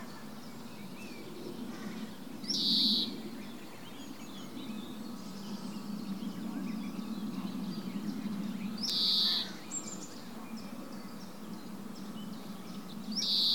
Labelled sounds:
European Greenfinch (Chloris chloris)
- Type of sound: song
- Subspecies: chloris
- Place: Urdenbacher Kämpen, Düsseldorf, Nordrhein-Westfalen, Germany
- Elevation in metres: 40
- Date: 2022-06-28 09:00